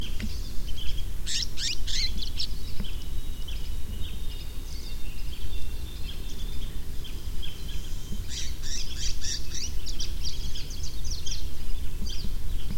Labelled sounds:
Violet-green Swallow (Tachycineta thalassina)
- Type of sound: call
- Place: Mex DF entrance Desierto de los Leones, Mexico
- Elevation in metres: 2900
- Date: 2014-02-23 07:30
- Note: flying over head